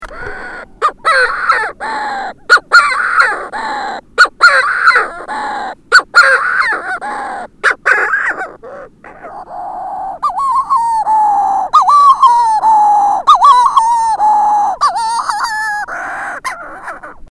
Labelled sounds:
Manx Shearwater (Puffinus puffinus)
- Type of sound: call
- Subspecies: puffinus
- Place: Aberdaron, Gwynedd, Wales, United Kingdom
- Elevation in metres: 20
- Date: 2022-07-08 01:00